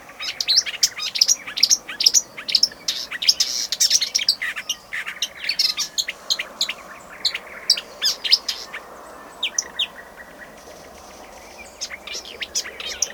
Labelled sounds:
Marsh Warbler (Acrocephalus palustris)
- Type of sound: song